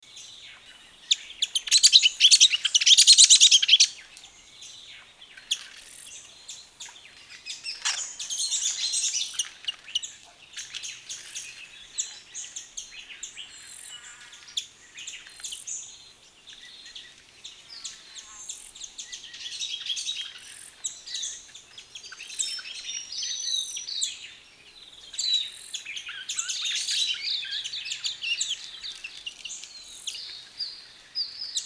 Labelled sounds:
Strong-billed Honeyeater (Melithreptus validirostris)
- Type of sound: call
- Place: Sainty's Creek, Bruny Island, Tasmania, Australia
- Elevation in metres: 10
- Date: 2016-01-22 09:00
- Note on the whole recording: calls from a small group of birds moving high through tall eucalyptus forest along a creek, in response to playback